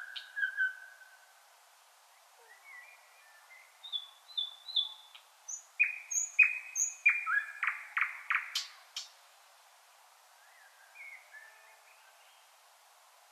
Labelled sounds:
Thrush Nightingale (Luscinia luscinia)
- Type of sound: song